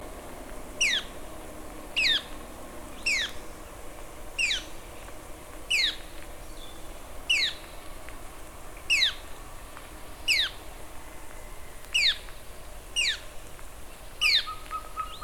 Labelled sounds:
White-whiskered Spinetail (Synallaxis candei)
- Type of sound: call
- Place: Guadeloupe area, Lara, Venezuela
- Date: 2000-07-22 09:00
- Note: ID certainty 100%. (Archiv. tape 111 side A track 35 seq. C)